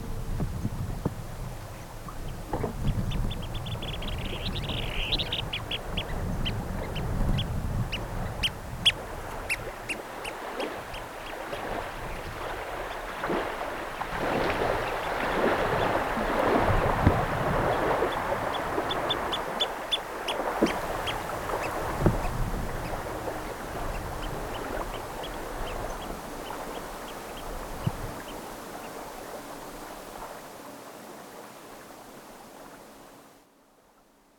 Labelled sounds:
Collared Plover (Charadrius collaris)
- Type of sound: call, song
- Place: Victoria, Entre Ríos, Argentina
- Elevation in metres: 10
- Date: 2021-08-03 14:00
- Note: Varios individuos en playa de arena a orillas del arroyo Paraná Viejo